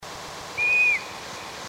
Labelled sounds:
Streak-throated Bush Tyrant (Myiotheretes striaticollis)
- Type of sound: call
- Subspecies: striaticollis
- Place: Pichincha: La Buena Esperanza, Tumbaco, Ecuador
- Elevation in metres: 2300
- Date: 1983-10-16